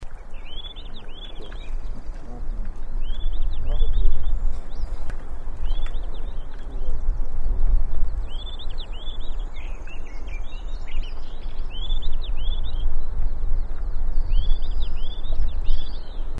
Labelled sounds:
White-browed Bush Robin (Tarsiger indicus)
- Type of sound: song
- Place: Sela Pass, Arunachal Pradesh, India
- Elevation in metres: 3900
- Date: 2011-04-14 08:00
- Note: bird singing was in female plumage